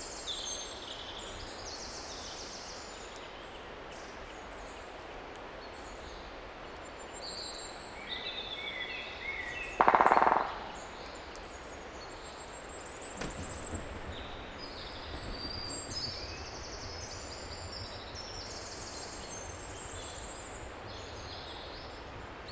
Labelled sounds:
Great Spotted Woodpecker (Dendrocopos major)
- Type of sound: drumming